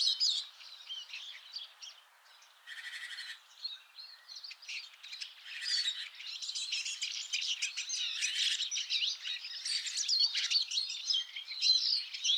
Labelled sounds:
Eurasian Siskin (Spinus spinus)